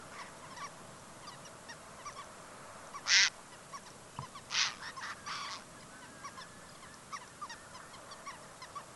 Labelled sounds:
Grey Heron (Ardea cinerea)
- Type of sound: call
- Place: Coddstown, Wexford, County Wexford, Ireland
- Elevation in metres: 0
- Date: 2022-05-07 02:00